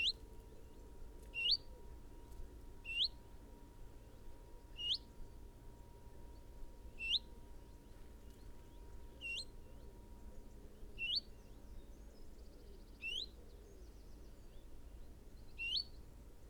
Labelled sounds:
Willow Warbler (Phylloscopus trochilus)
- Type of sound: call